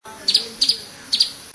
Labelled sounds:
Streaked Spiderhunter (Arachnothera magna)
- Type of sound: flight call
- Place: HQ & Campground, Phu Suan Sai (Na Haeo) National Park, Thailand
- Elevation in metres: 1000
- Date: 2017-07-22 13:00